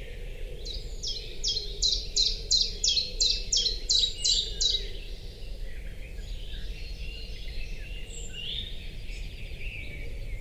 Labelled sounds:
Common Chiffchaff (Phylloscopus collybita)
- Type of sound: song